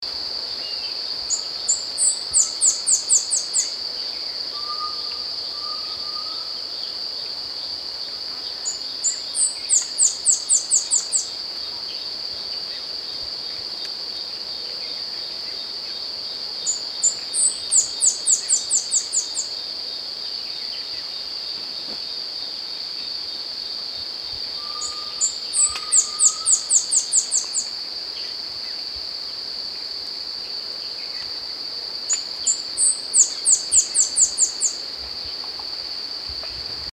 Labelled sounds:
Saffron-billed Sparrow (Arremon flavirostris)
- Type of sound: song
- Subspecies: polionotus
- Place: Pousada Piuval, Transpantaneira km 12, Poconé, MT, Brazil
- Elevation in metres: 120
- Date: 2020-11-04 07:30